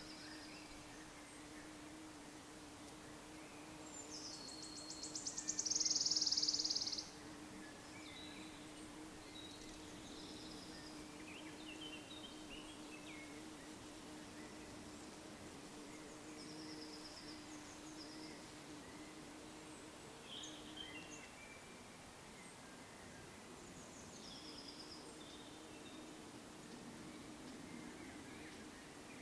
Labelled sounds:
Wood Warbler (Phylloscopus sibilatrix)
- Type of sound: song